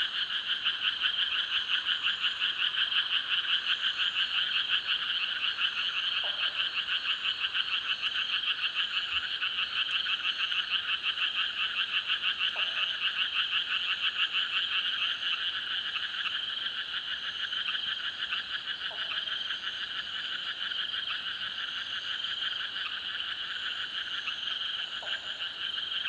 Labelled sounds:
Broad-palmed Frog (Litoria latopalmata)
- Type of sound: advertisement call